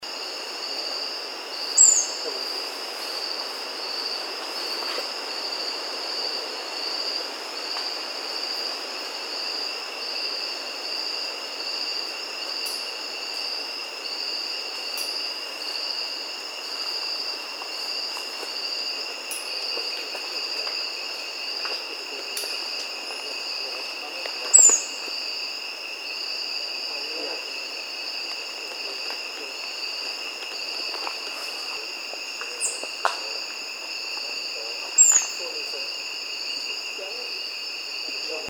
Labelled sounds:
White-throated Manakin (Corapipo gutturalis)
- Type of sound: call
- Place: Brownsberg, Suriname
- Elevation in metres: 460
- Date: 2011-03-16 09:25
- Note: Natural vocalizations from a female-plumaged bird foraging about 4m up in fruiting Miconia in understory of tall terra firme forest